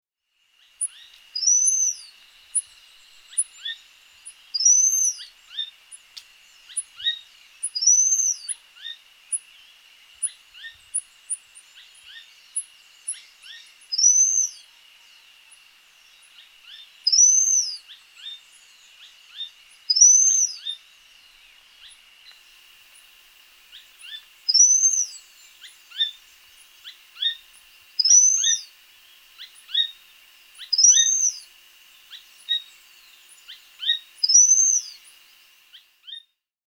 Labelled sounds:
Slaty-backed Chat-Tyrant (Ochthoeca cinnamomeiventris)
- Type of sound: call
- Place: Jardin, Antioquia, Colombia
- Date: 2011-02-06 06:30